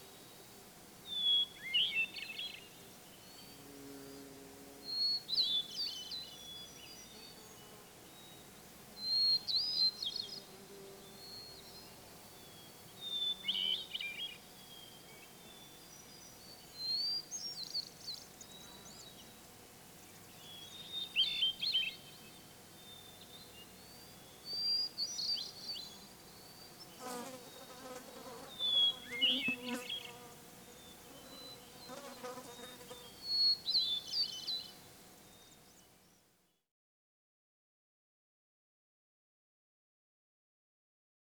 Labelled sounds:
Hermit Thrush (Catharus guttatus)
- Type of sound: song